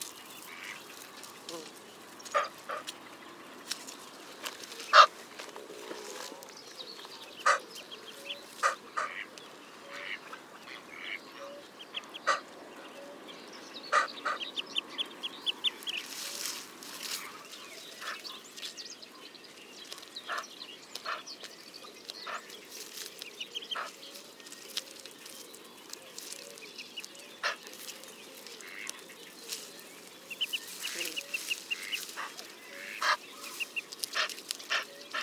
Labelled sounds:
Egyptian Goose (Alopochen aegyptiaca)
- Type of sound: call